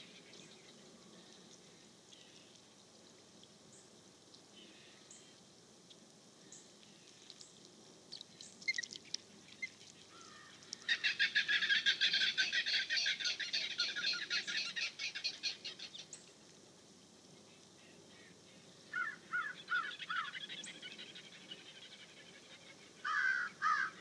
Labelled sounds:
Clapper Rail (Rallus crepitans)